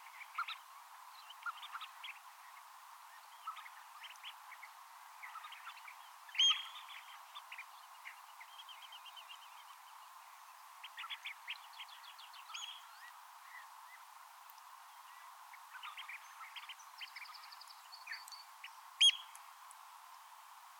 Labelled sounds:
Eurasian Oystercatcher (Haematopus ostralegus)
- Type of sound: flight call